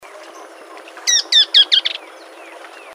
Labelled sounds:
Parker's Spinetail (Cranioleuca vulpecula)
- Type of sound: song
- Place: River Island opposite Iquitos, Loreto, Peru
- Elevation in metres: 100
- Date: 2009-12-30 07:20